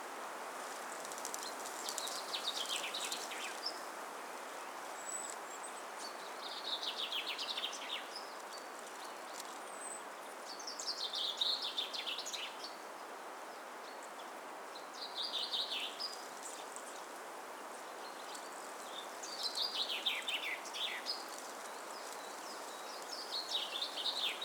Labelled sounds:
Common Chaffinch (Fringilla coelebs)
- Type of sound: song